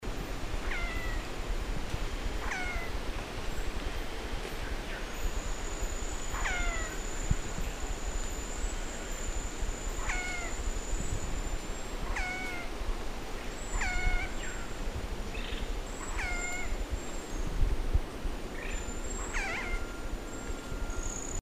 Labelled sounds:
Red-necked Woodpecker (Campephilus rubricollis)
- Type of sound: call
- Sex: male
- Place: Parauapebas, Para, Brazil
- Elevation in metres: 650
- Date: 2012-03-03 09:00